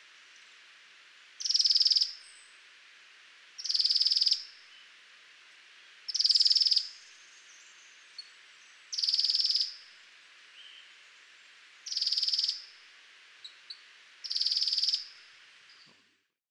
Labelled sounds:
Thorn-tailed Rayadito (Aphrastura spinicauda)
- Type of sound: song